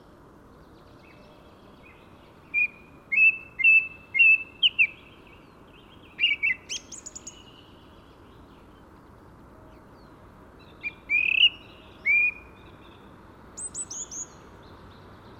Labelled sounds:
Song Thrush (Turdus philomelos)
- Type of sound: song